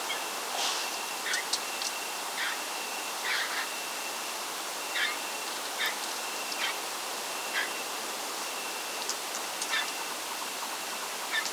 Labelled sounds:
Griffon Vulture (Gyps fulvus)
- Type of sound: call
- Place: Parque Nacional de Monfragüe (near Torrejón el Rubio), Cáceres, Extremadura, Spain
- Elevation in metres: 260
- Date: 2018-07-01 07:00